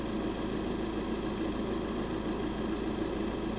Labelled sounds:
European Robin (Erithacus rubecula)
- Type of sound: nocturnal flight call
- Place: Leno, Provincia di Brescia, Lombardia, Italy
- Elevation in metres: 70
- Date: 2022-09-12 01:30
- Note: 1:25 am